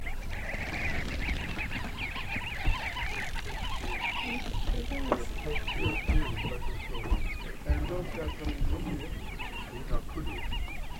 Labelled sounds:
Namaqua Sandgrouse (Pterocles namaqua)
- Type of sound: call
- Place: Oshana Region, Namibia
- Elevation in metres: 1100
- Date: 2016-10-25 07:00